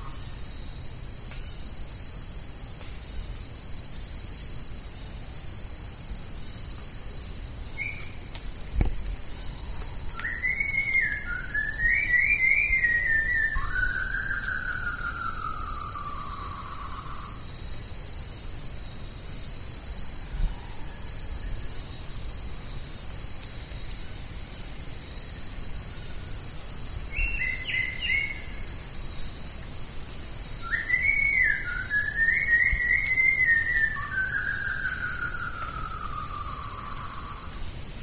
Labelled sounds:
White-browed Shama (Copsychus luzoniensis)
- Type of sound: song